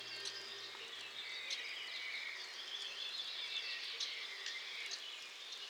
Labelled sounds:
Eurasian Crag Martin (Ptyonoprogne rupestris)
- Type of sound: flight call
- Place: Le Reposoir, Haute-Savoie, Auvergne-Rhône-Alpes, France
- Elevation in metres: 1800
- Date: 2020-06-13 07:30